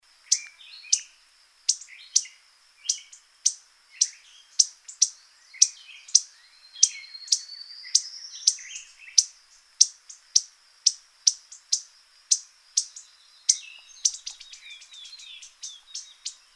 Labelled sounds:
Indigo Bunting (Passerina cyanea)
- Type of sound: alarm call
- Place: Skippack (near Collegeville), Montgomery, Pennsylvania, United States
- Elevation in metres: 50
- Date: 2014-06-22 14:30